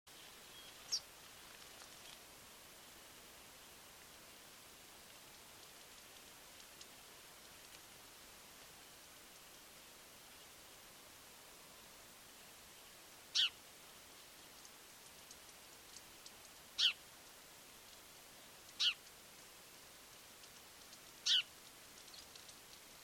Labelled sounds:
House Sparrow (Passer domesticus)
- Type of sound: call
- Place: arroyo algarbe, hinojos, huelva, andalucía, Spain
- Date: 2015-12-10